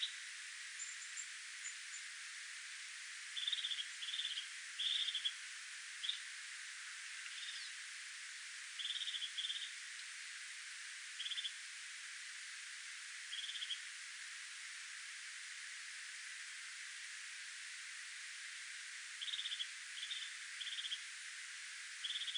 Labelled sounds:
European Crested Tit (Lophophanes cristatus)